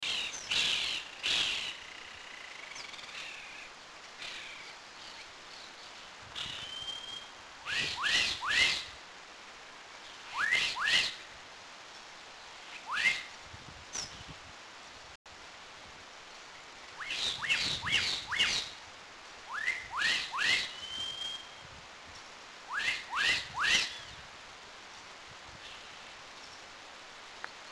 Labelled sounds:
Black-capped Donacobius (Donacobius atricapilla)
- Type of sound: song
- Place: am Venezuela Hacienda Vuelta Larga
- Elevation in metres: 50
- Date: 2012-08-07